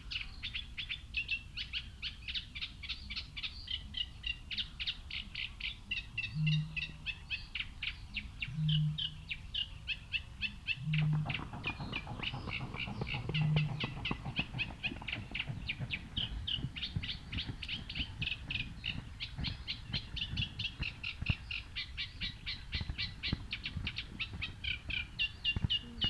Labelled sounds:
Eurasian Bittern (Botaurus stellaris)
- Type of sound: song